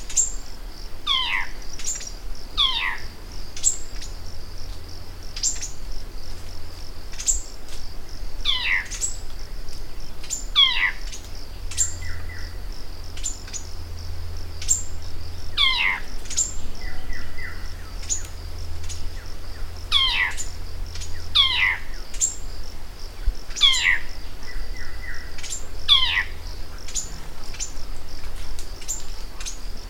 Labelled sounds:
Moustached Wren (Pheugopedius genibarbis)
- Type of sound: call